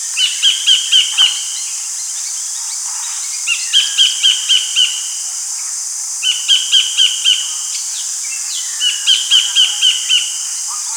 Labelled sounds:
Collared Kingfisher (Todiramphus chloris)
- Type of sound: song
- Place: Wright Myo RV, South Andaman, Andaman and Island_India, India
- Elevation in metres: 2
- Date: 2022-03-22